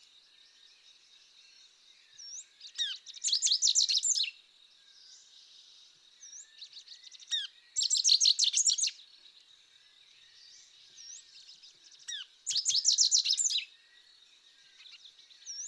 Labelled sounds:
Rufous-crowned Sparrow (Aimophila ruficeps)
- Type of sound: song